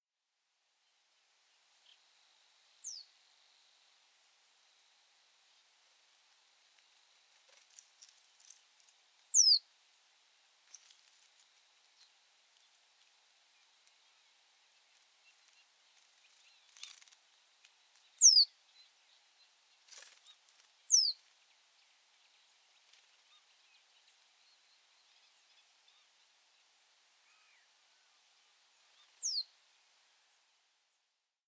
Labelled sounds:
Common Reed Bunting (Emberiza schoeniclus)
- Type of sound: flight call
- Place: Häädemeeste Parish, Pärnu County, Estonia
- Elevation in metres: 0
- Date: 2021-07-24 06:30